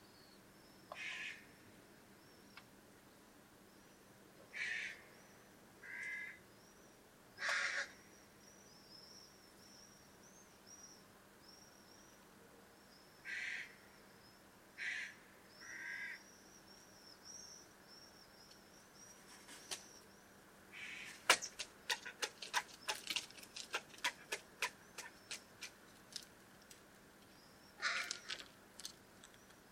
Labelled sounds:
Hooded Crow (Corvus cornix)
- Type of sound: call